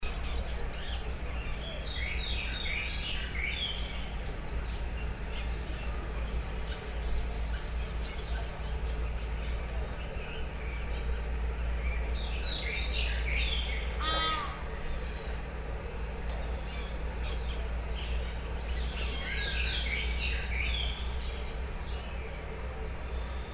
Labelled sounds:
African Spotted Creeper (Salpornis salvadori)
- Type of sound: song
- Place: Hawassa, Sidama, Southern Nations, Nationalities, and People's Region, Ethiopia
- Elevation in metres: 1700
- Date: 2011-11-16 06:48
- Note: See my other recording from this site